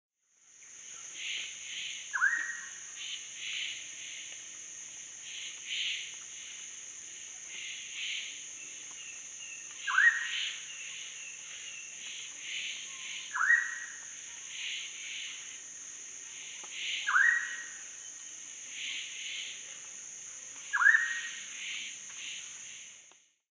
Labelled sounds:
Hornbill Friarbird (Philemon yorki)
- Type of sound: call
- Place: Butchers Creek, Tablelands Regional, Queensland, Australia
- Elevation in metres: 650
- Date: 2020-01-17 16:30